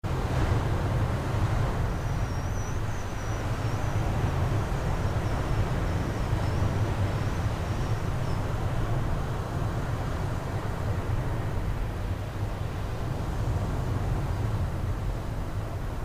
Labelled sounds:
White-rumped Swift (Apus caffer)
- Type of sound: begging call
- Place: zona de playa, algeciras, cádiz, andalucía, Spain
- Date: 2016-07-24